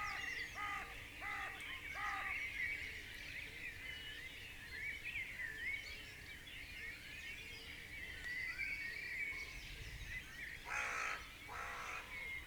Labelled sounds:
Carrion Crow (Corvus corone)
- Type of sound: call